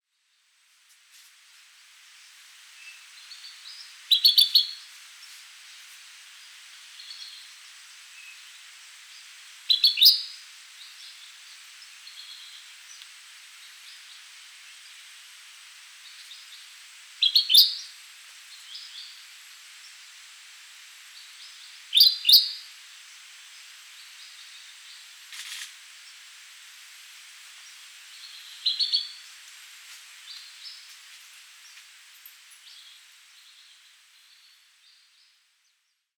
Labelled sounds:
Scaly-breasted Bulbul (Ixodia squamata)
- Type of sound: subsong
- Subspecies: webberi
- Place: Tasik Pedu, Malaysia
- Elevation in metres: 130
- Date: 2017-11-19 11:00